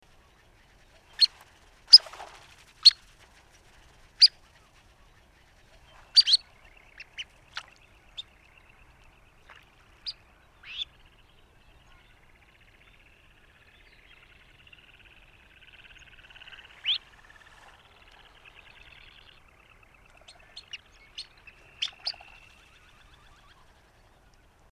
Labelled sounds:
Red Phalarope (Phalaropus fulicarius)
- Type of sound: call
- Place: Gaswell Road, Barrow, North Slope Borough, Alaska, United States
- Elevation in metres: 0
- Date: 2013-06-11 11:00
- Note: calls from a female bird on a small tundra pond given as I approached it and then flushed it